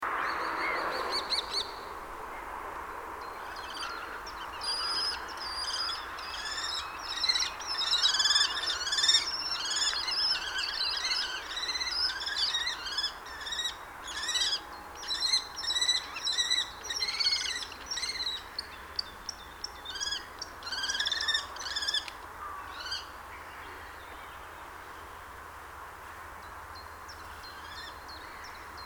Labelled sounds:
Common Kestrel (Falco tinnunculus)
- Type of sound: call
- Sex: female, male
- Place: Ponds near Pens Village (stawy przy Wsi Zagrody), Poland
- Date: 2012-04-16 15:00
- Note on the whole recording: call of one male bringin the rodent to the the taken Hooded Crow nest on Black Alder tree; and calls of two females